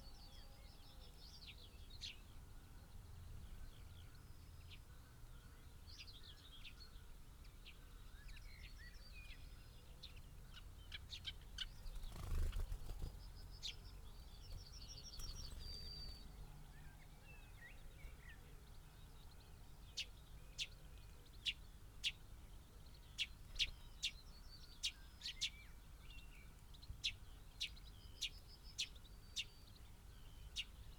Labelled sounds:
Common Whitethroat (Curruca communis)
- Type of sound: song